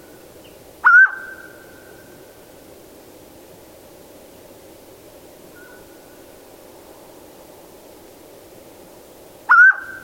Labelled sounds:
Mountain Quail (Oreortyx pictus)
- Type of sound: call